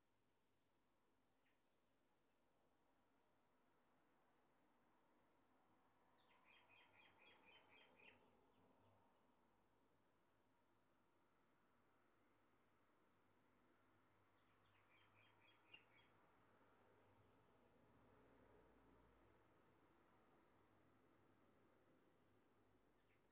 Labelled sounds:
Common Myna (Acridotheres tristis)
- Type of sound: song